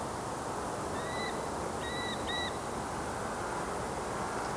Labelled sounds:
Little Grebe (Tachybaptus ruficollis)
- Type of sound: nocturnal flight call
- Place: Amersfoort, Amersfoort, Utrecht, Netherlands
- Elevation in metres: 30
- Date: 2021-04-20 22:54